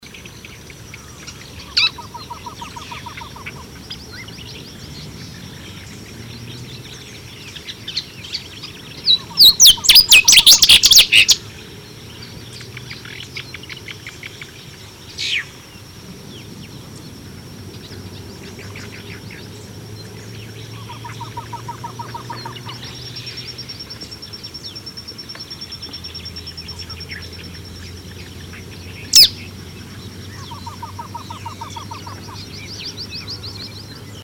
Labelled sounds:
Grey-capped Cuckoo (Coccyzus lansbergi)
- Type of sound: song
- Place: Guayas: 3 km E Pacoa Beach, Ecuador
- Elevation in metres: 10
- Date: 2002-03-09 6:45